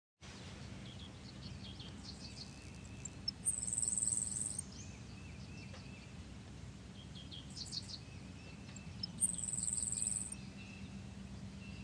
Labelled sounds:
Grasshopper Sparrow (Ammodramus savannarum)
- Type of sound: song
- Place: Lake Cormorant, DeSoto County, Mississippi, United States
- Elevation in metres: 70
- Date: 2015-05-10 11:00